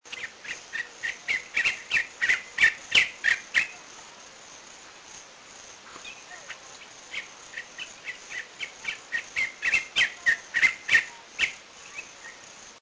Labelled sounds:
Yellow-whiskered Greenbul (Eurillas latirostris)
- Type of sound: song
- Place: Bare, south of Kibungo, Rwanda
- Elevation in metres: 1320
- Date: 2009-11-29 12:00